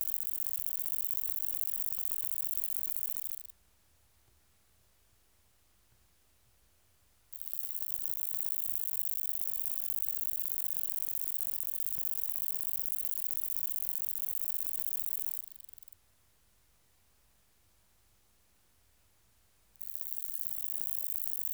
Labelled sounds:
Long-winged Conehead (Conocephalus fuscus)
- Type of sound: calling song